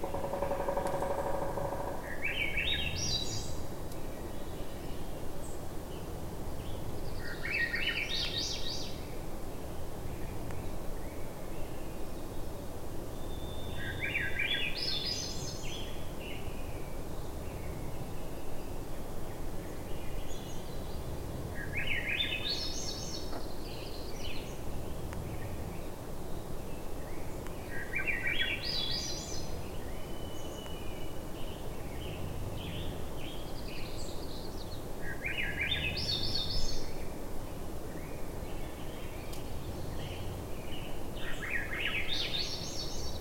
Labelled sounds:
Swainson's Thrush (Catharus ustulatus)
- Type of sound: song